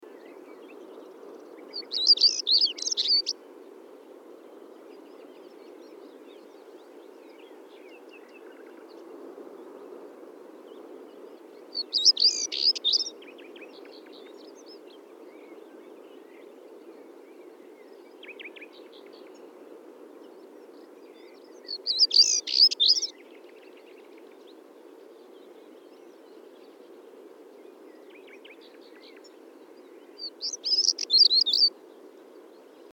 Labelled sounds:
European Stonechat (Saxicola rubicola)
- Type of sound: song
- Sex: male
- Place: Dune reserve near Castricum, Noord-Holland, Netherlands
- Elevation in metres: 0
- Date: 2009-05-07 20:25
- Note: Bird seen. High-pass filtered at 300 Hz to remove part of roaring waves and planes!